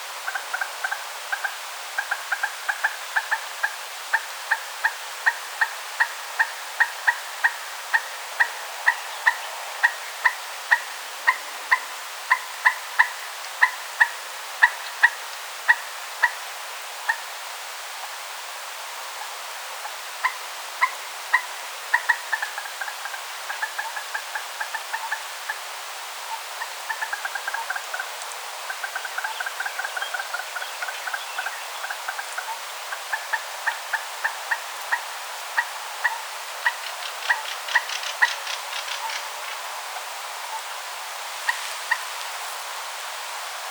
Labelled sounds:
Common Moorhen (Gallinula chloropus)
- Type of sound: call